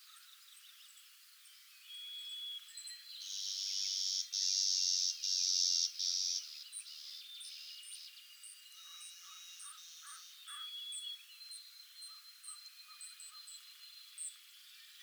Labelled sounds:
Clay-colored Sparrow (Spizella pallida)
- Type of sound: song